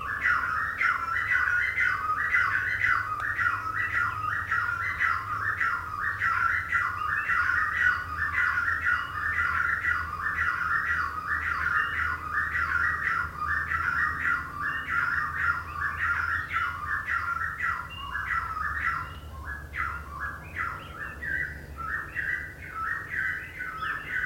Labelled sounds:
Chestnut Wood Quail (Odontophorus hyperythrus)
- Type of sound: song